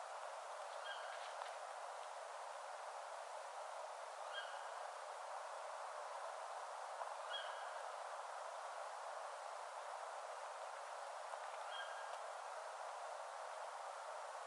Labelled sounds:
Tawny Owl (Strix aluco)
- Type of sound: call